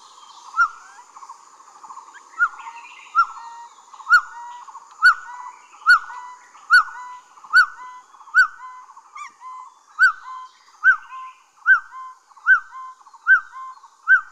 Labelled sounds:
White-cheeked Partridge (Arborophila atrogularis)
- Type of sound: song